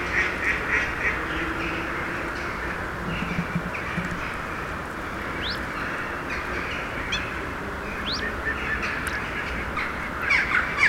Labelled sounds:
Mandarin Duck (Aix galericulata)
- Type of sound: song